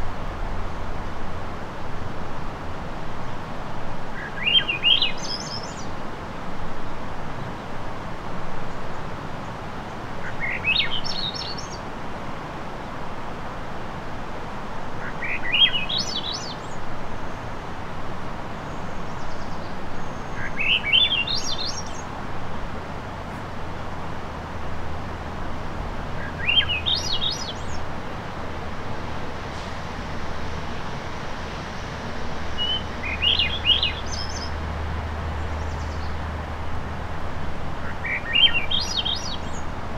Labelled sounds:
Swainson's Thrush (Catharus ustulatus)
- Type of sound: song